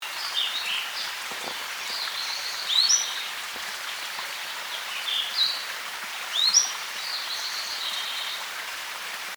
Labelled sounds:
Cordilleran Flycatcher (Empidonax occidentalis)
- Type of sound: call
- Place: Elko County, Nevada, United States
- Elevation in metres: 2200
- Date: 2018-07-09 06:30